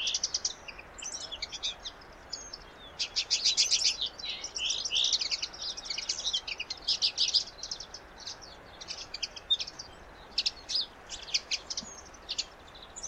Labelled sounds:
Common Linnet (Linaria cannabina)
- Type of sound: song